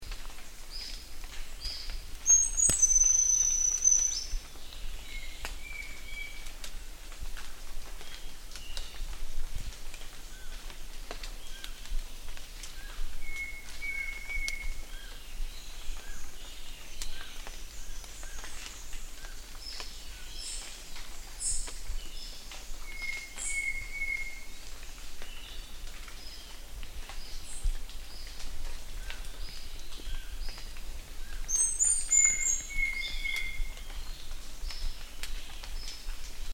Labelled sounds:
Bronze-olive Pygmy Tyrant (Pseudotriccus pelzelni)
- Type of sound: song
- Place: Cabañas San Isidro, Cosanga, Napo, Ecuador
- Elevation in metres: 2050
- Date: 2012-06-22 09:10
- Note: This high pitched song was coming from the understory of mature cloudforest with a high density of ferns. Audible at 2sec (full phrase?) and again at 31sec (partial phrase aborted when the White-bellied Antpitta started to sing?)